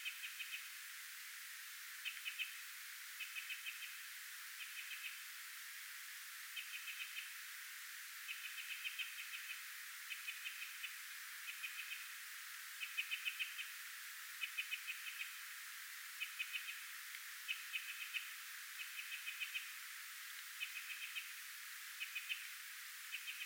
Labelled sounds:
Red Crossbill (Loxia curvirostra)
- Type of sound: call